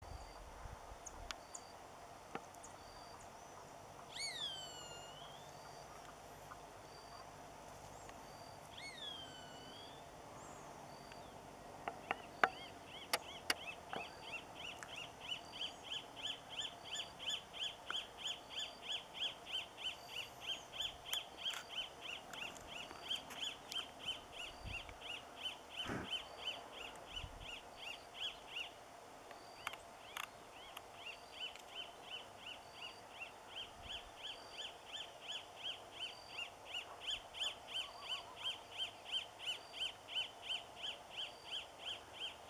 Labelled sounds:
Roadside Hawk (Rupornis magnirostris)
- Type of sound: call
- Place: Libano, Tolima, Colombia
- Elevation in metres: 1600
- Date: 2014-08-01 10:00